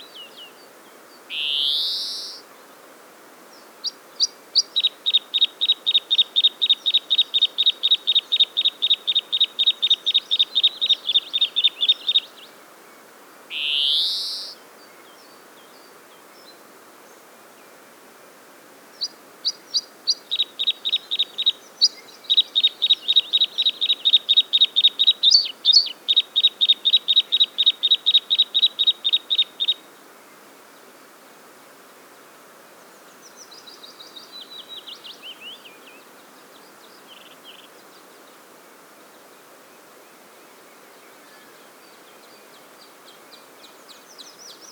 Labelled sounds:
Bluethroat (Luscinia svecica)
- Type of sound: song